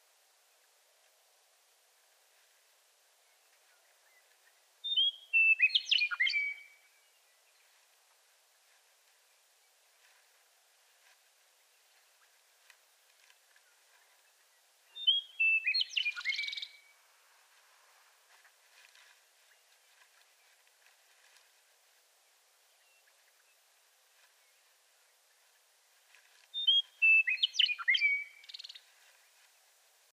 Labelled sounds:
Western Meadowlark (Sturnella neglecta)